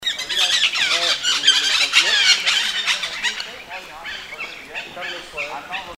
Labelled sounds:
Red-breasted Parakeet (Psittacula alexandri)
- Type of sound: call
- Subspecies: fasciata
- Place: Nameri Eco Camp, Potasali, Assam, India
- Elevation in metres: 100
- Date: 2012-11-26 15:30
- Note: Several birds in the trees surrounding the camp